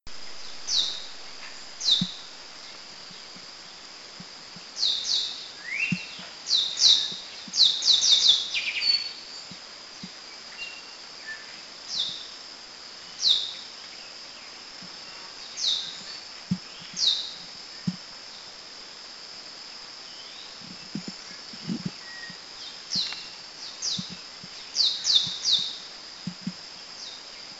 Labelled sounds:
Apo Myna (Goodfellowia miranda)
- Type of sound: call, song
- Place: Mount Kitanglad, Mindanao, Philippines
- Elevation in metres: 1700
- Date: 2010-02-15 09:00